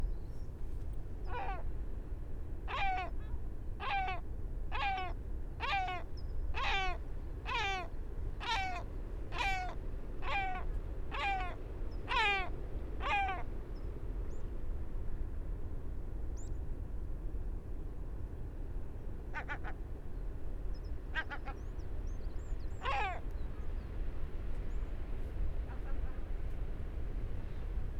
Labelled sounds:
Great Black-backed Gull (Larus marinus)
- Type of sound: flight call
- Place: Skokholm Island, Pembrokeshire, Wales, United Kingdom
- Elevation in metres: 30
- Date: 2016-05-19 06:23
- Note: Great black-backed gull call ... not filtered ... parabolic ... background noise